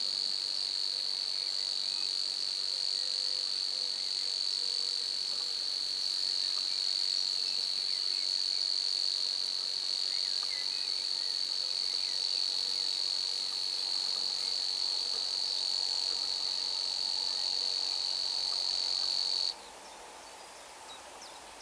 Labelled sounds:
Savi's Warbler (Locustella luscinioides)